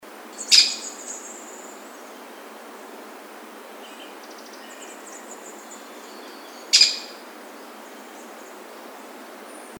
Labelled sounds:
Streak-capped Treehunter (Thripadectes virgaticeps)
- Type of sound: call
- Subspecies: virgaticeps
- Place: Tandayapa Bird Lodge, Tandayapa Valley, Pichincha, Ecuador
- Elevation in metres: 1830
- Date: 2000-11-19 06:30